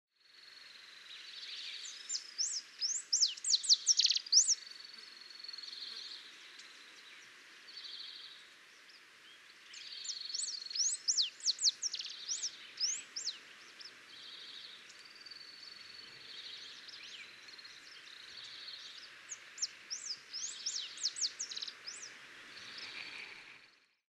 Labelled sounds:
Ringed Warbling Finch (Microspingus torquatus)
- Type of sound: song
- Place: San Jose de las Salinas, Córdoba, Argentina
- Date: 2013-10-25 10:00